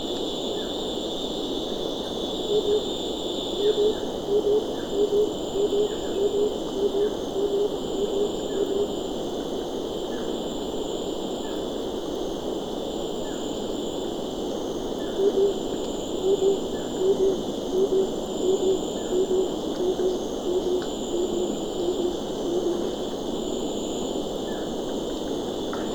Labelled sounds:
Gilded Barbet (Capito auratus)